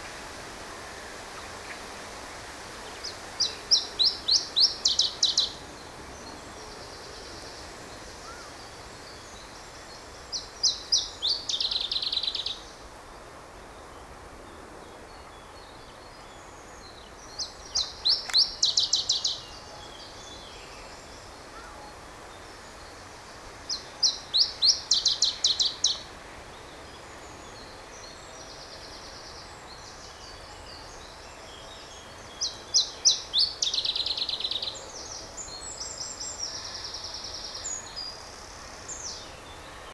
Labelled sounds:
Iberian Chiffchaff (Phylloscopus ibericus)
- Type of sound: song